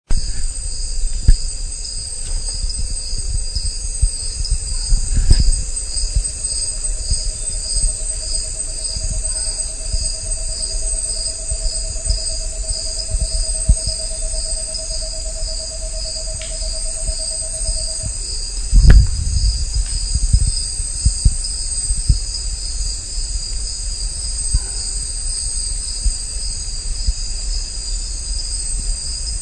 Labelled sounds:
Tawny-bellied Screech Owl (Megascops watsonii)
- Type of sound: song
- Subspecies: usta
- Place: Tucuruí dam, right bank of the lake, Brazil
- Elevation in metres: 70
- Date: 2007-04-12 18:30